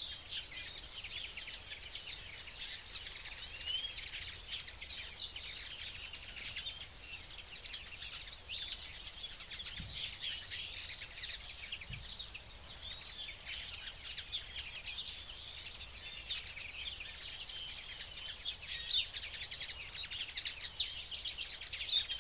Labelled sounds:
Common Linnet (Linaria cannabina)